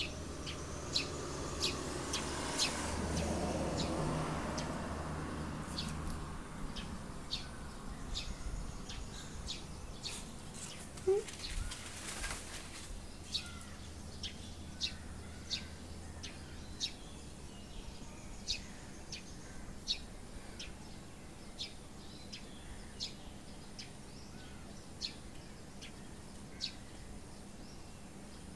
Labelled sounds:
Eurasian Tree Sparrow (Passer montanus)